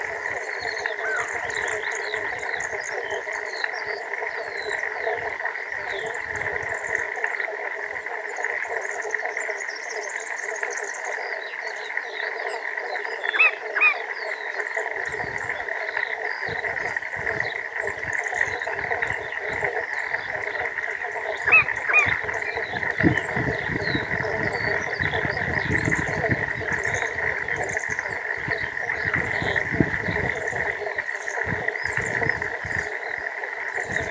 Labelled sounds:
Australian Crake (Porzana fluminea)